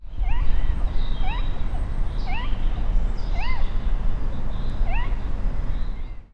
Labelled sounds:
Western Marsh Harrier (Circus aeruginosus)
- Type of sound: call
- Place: Tychy, Tychy, śląskie, Poland
- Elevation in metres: 260
- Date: 2017-03-30 16:00